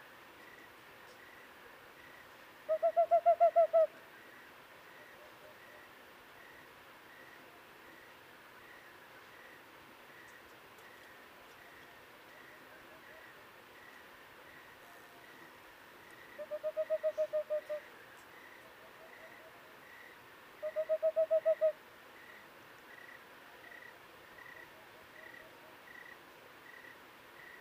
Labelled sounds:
Whiskered Screech Owl (Megascops trichopsis)
- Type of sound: song